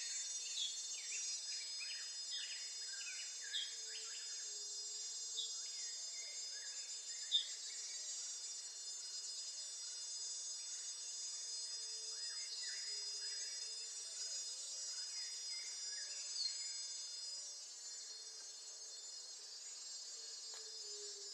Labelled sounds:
Canyon Wren (Catherpes mexicanus)